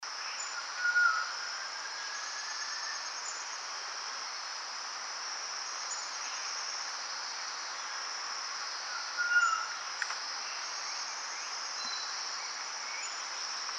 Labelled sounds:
Philippine Oriole (Oriolus steerii)
- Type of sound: song
- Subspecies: samarensis
- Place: Ulot River, Paranas, Samar National Park, Eastern Visayas, Philippines
- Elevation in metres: 140
- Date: 2020-02-25 09:35